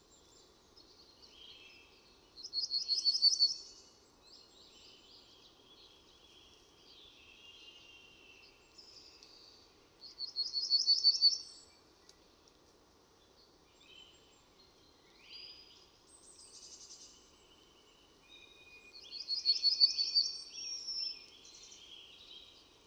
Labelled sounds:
Yellowhammer (Emberiza citrinella)
- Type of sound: song